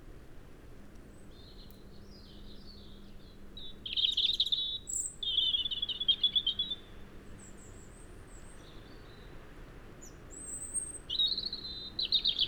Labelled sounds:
European Robin (Erithacus rubecula)
- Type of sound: song